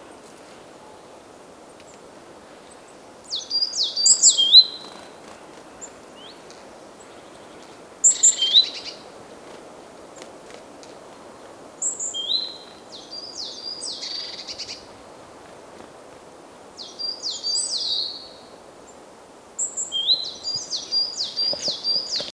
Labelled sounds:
Great Tit (Parus major)